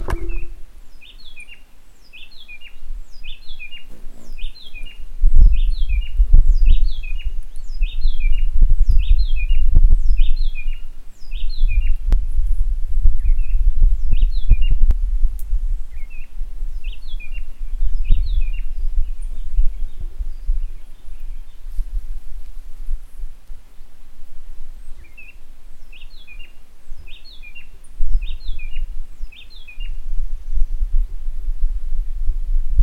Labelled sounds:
Grey-breasted Wood Wren (Henicorhina leucophrys)
- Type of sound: song
- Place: San Andrés de Cuerquía, Antioquia, Colombia
- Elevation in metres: 2600
- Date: 2016-04-19 16:30
- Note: A pair was heard on forest interior of andean montane forest at understory. Recording distance was 30 meters. The cut was amplified (4 db). Noise wind was left, (sorry if it looks really bad in the sonogram) because it could change seriously the recording if I would have deleted it. It is a different individual as XC326849 and XC388924, but off course, the same population